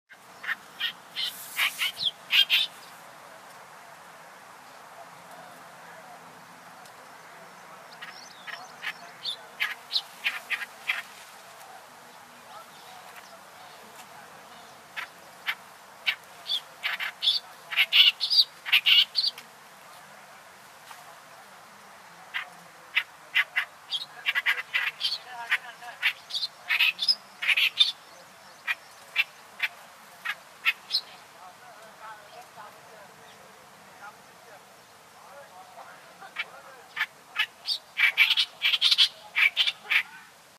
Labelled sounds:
Clamorous Reed Warbler (Acrocephalus stentoreus)
- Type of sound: song
- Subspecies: brunnescens
- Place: Salalah, Dhofar Governorate, Oman
- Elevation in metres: 0
- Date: 2015-03-02 07:00